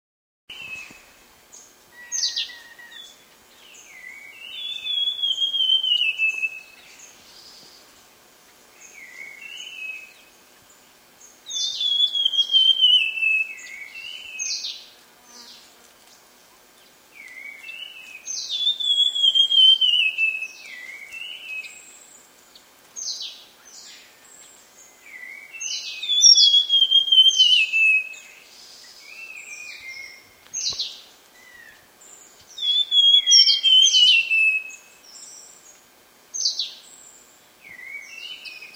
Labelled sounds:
Grey Sibia (Heterophasia gracilis)
- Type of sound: song
- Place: Mount Victoria, Myanmar
- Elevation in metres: 2800
- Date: 2013-11-17 10:30